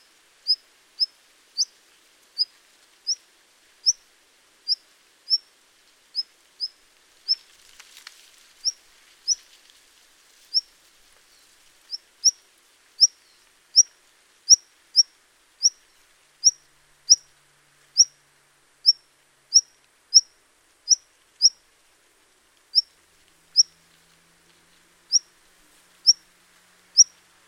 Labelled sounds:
Black Redstart (Phoenicurus ochruros)